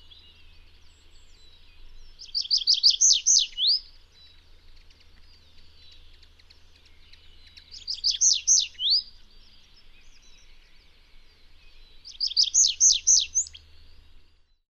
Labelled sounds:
Tree Pipit (Anthus trivialis)
- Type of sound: song